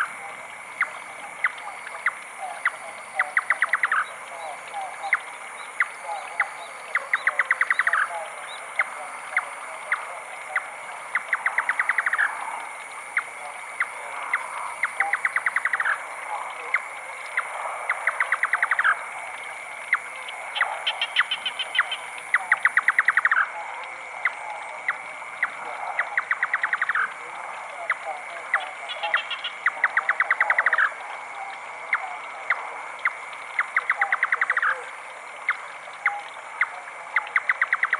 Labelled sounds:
Indian Nightjar (Caprimulgus asiaticus)
- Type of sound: song